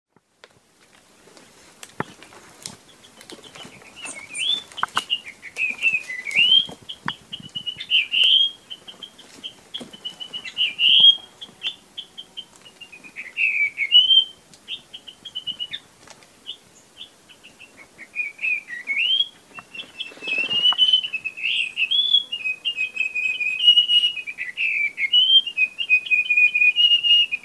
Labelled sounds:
Russet-crowned Warbler (Myiothlypis coronata)
- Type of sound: call, song
- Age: adult
- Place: Cerro Tomagato, Zaruma, El Oro, Ecuador
- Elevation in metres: 2500
- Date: 2019-08-10 11:30